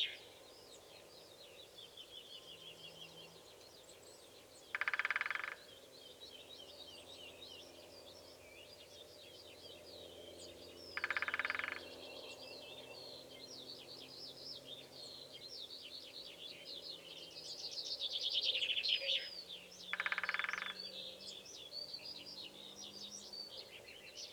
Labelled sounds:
Great Spotted Woodpecker (Dendrocopos major)